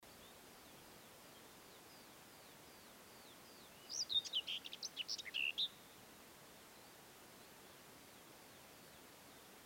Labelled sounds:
Common Whitethroat (Curruca communis)
- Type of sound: song
- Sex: male
- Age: adult
- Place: Rolampont, Haute-Marne, Grand Est, France
- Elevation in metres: 320
- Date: 2020-06-16 12:00